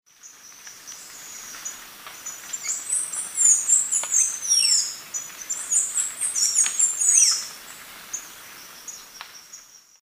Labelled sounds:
Black-chinned Mountain Tanager (Anisognathus notabilis)
- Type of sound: call, song
- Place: Esmeraldas: San Vicente Alto, Cordillera de Lachas, Cotacachi-Cayapas Ecological Reserve, Ecuador
- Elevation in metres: 1750